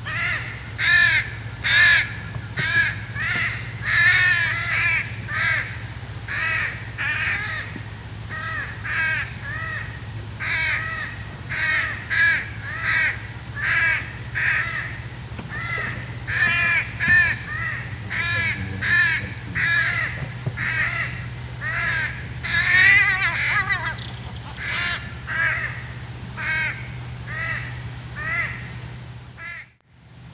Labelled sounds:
American Crow (Corvus brachyrhynchos)